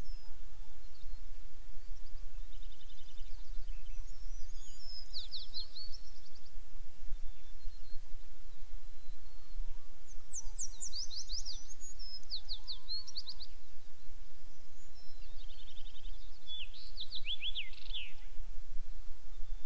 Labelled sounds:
American Yellow Warbler (Setophaga aestiva)
- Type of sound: song